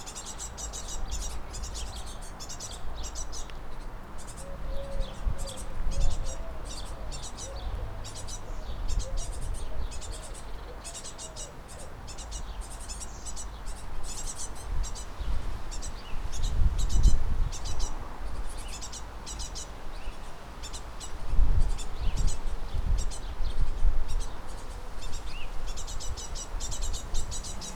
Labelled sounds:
Great Tit (Parus major)